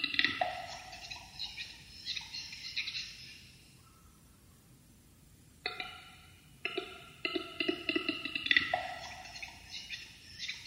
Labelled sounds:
Western Capercaillie (Tetrao urogallus)
- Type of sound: song